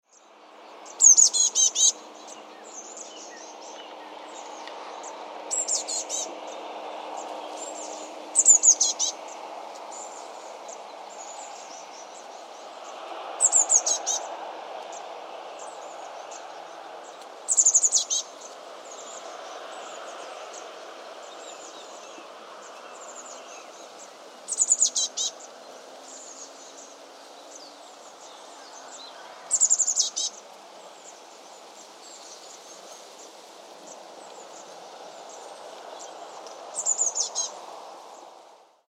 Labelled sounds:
Eurasian Blue Tit (Cyanistes caeruleus)
- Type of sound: call
- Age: juvenile
- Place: Veiga da Cruz, Brañas de Laíño, Dodro, A Coruña, Galicia, Spain
- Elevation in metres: 0
- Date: 2022-05-29 13:00
- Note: A little group foraging in a willow